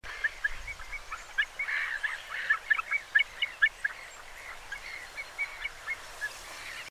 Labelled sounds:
White-tailed Eagle (Haliaeetus albicilla)
- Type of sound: alarm call, flight call
- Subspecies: albicilla
- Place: Gmina Bielawy (near Bielawy), łowicki, województwo łódzkie, Poland
- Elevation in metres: 100
- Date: 2015-05-16 17:00
- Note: Two birds high on the air usual behavior in this part of the Year